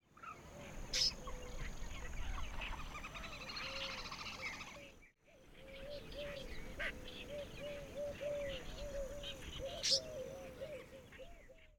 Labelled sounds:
Bluethroat (Luscinia svecica)
- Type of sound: call
- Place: Al Wathba Wetland Reserve, United Arab Emirates
- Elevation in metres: 20
- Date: 2021-01-15 17:30
- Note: Two calls from bird close by reedbed edge of large pool. Time interval between calls (approximately 30 seconds) greatly shortened